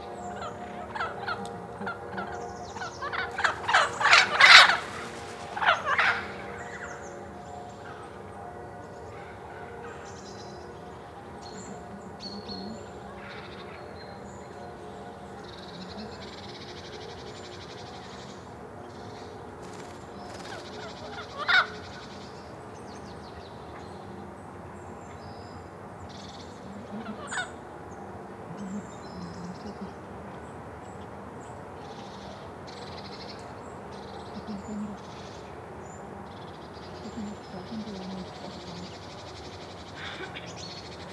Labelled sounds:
Yellow-headed Amazon (Amazona oratrix)
- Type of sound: call